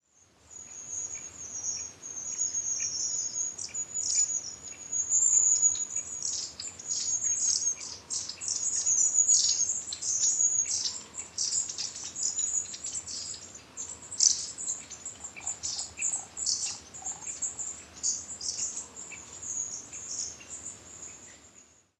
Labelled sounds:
Long-tailed Tit (Aegithalos caudatus)
- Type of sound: call
- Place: Sönnerstgrundet, Umeå, Västerbottens län, Sweden
- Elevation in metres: 0
- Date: 2023-10-17 12:00